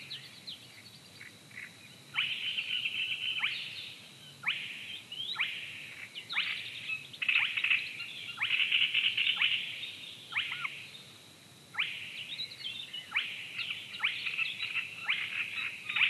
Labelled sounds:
Great Reed Warbler (Acrocephalus arundinaceus)
- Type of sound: song